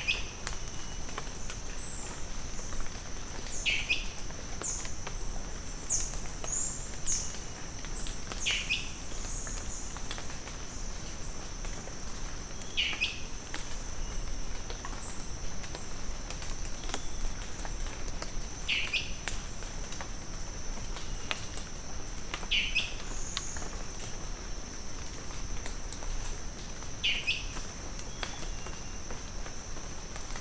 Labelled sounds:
Dwarf Tyrant-Manakin (Tyranneutes stolzmanni)
- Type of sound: song